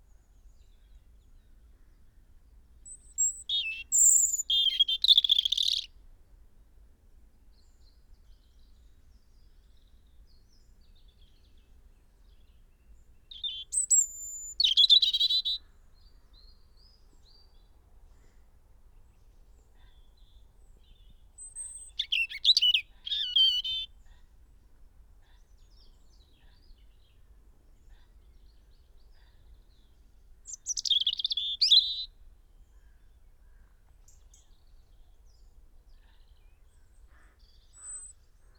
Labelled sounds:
European Robin (Erithacus rubecula)
- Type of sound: song